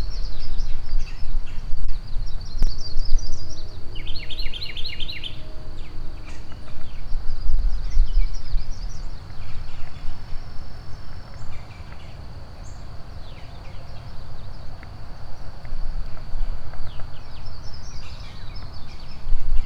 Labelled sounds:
Myrtle Warbler (Setophaga coronata)